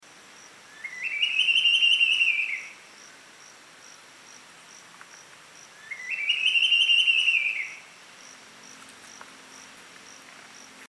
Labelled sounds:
Bright-rumped Attila (Attila spadiceus)
- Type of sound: song
- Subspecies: citreopyga
- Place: La Selva biological station, Heredia, Costa Rica
- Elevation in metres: 60
- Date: 2019-02-01